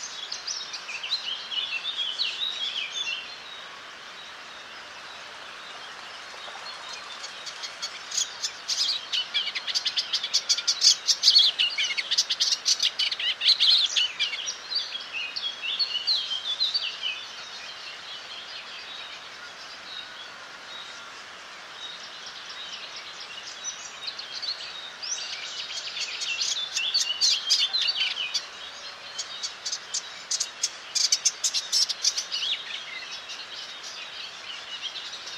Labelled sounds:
Eastern Olivaceous Warbler (Iduna pallida)
- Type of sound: song